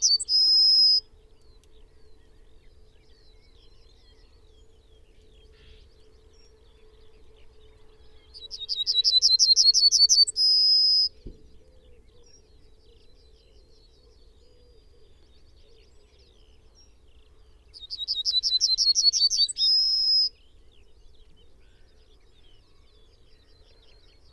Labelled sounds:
Yellowhammer (Emberiza citrinella)
- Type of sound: song